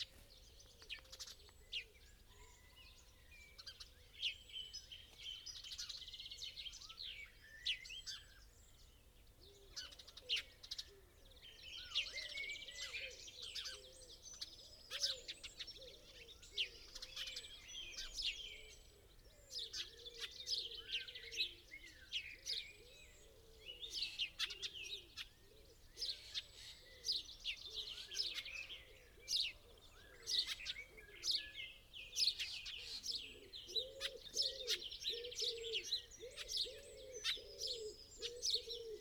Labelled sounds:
House Sparrow (Passer domesticus)
- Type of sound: call